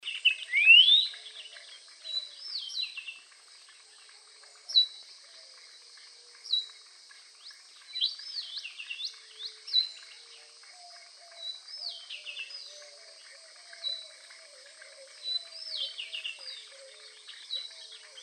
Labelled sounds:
Cinnamon-bellied Saltator (Saltator grandis)
- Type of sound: song
- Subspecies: vigorsii
- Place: Las Cabras, Álamos, Sonora, Mexico
- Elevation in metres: 300
- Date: 2018-07-21 06:56
- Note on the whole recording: recent colonist to Sonora; interval shortened at 2:04, 2:52, 5:01 (loudest thereafter)